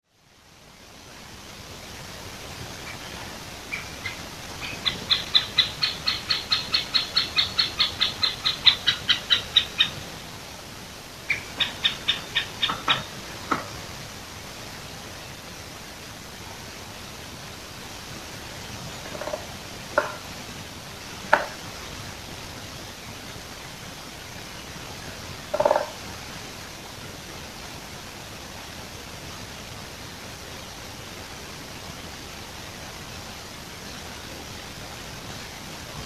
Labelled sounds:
Middle Spotted Woodpecker (Dendrocoptes medius)
- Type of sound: call, drumming
- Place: Belchovi nivi, Strelcha, Pazardzhik Province, Bulgaria
- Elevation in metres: 650
- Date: 2016-01-29 16:28